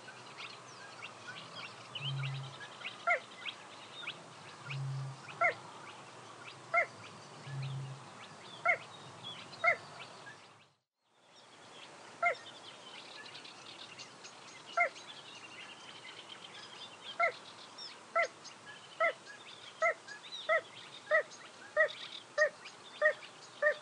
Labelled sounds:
Little Crake (Zapornia parva)
- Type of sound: song